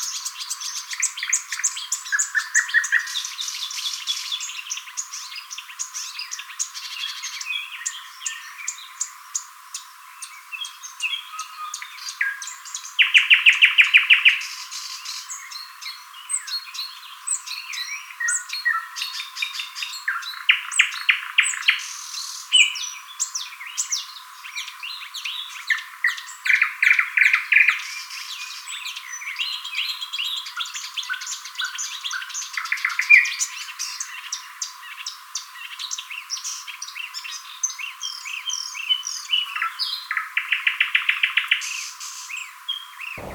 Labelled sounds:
Marsh Warbler (Acrocephalus palustris)